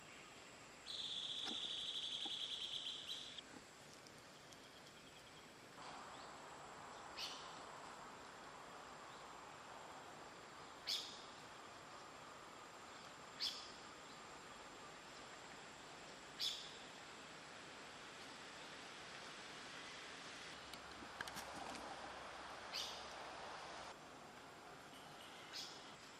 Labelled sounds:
Chestnut-belted Gnateater (Conopophaga aurita)
- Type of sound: call, song
- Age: adult
- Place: Núcleo da VALE - Carajás, Parauapebas-PA, Pará, Brazil
- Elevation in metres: 650
- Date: 2023-09-06 9:32
- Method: in the hand